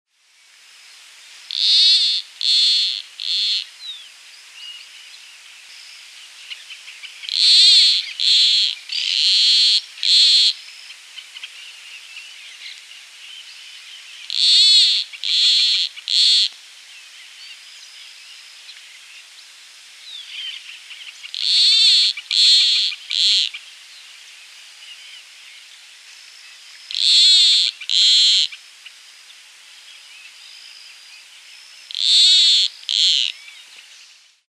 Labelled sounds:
White-tipped Plantcutter (Phytotoma rutila)
- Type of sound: song
- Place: PP Pedro Luro, La Pampa, Argentina